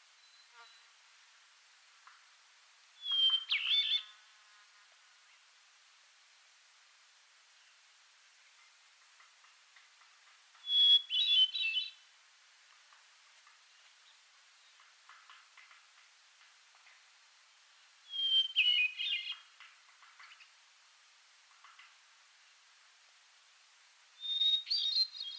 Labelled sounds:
Hermit Thrush (Catharus guttatus)
- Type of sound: song